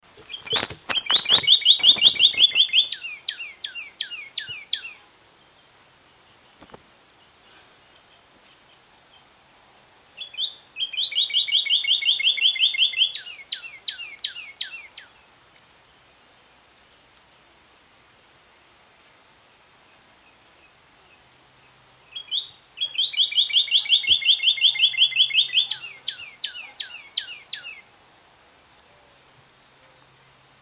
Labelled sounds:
Northern Cardinal (Cardinalis cardinalis)
- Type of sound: song
- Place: Key West, Government Road, Florida, United States
- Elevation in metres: 0
- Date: 2010-05-26 09:30
- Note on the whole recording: Bird singing from Mangroves